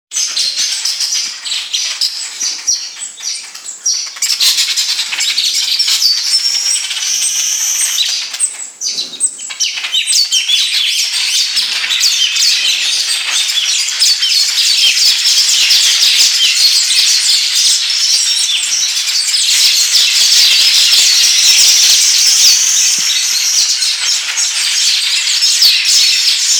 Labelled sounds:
Village Weaver (Ploceus cucullatus)
- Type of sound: call
- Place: Foundiougne, Fatick, Senegal
- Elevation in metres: 10
- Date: 2016-10-25 12:59
- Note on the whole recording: Recording made at a colony with several tens of nests